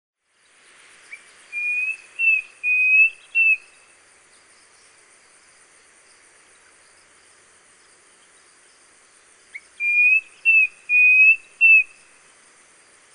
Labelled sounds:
Klaas's Cuckoo (Chrysococcyx klaas)
- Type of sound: song
- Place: Tujering, Gambia
- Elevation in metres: 20
- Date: 2018-06-28 16:30